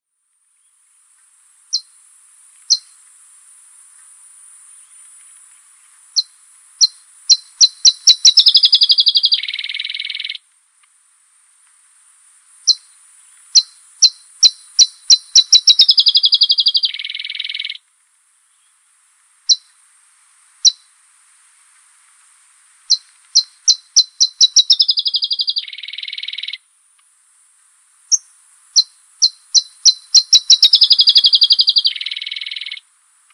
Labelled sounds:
Knysna Warbler (Bradypterus sylvaticus)
- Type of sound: song
- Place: Alexandria forest, Eastern Cape, South Africa
- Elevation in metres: 200
- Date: 2017-01-15 09:47